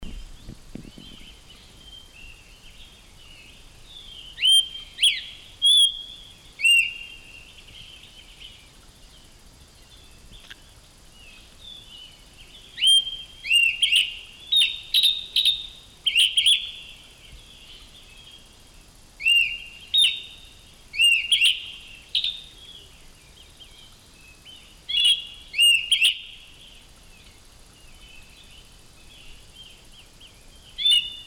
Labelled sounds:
Austral Thrush (Turdus falcklandii)
- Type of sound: song
- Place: San Carlos de Bariloche, Bariloche Department, Río Negro, Argentina
- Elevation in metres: 1600
- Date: 2004-12-23 08:00